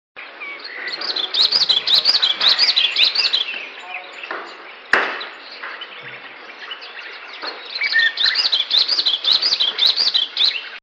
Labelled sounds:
Red-faced Crombec (Sylvietta whytii)
- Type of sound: call
- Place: Gashora, Bugesera, Rwanda
- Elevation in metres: 1340
- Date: 2010-04-22 09:17